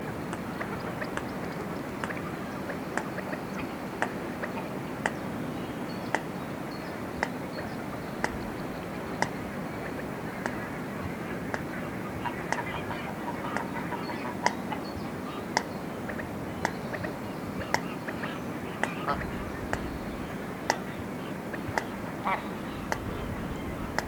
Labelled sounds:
Eurasian Coot (Fulica atra)
- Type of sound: call
- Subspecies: atra
- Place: Wallnau Waterfowl Reserve - Fehmarn, Schleswig-Holstein, Germany
- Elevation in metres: 0
- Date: 2017-04-21 06:00
- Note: dry "bill snapping"-sound of a coot, recorded from under 10 m distance. Sound probably not only produced by bill snapping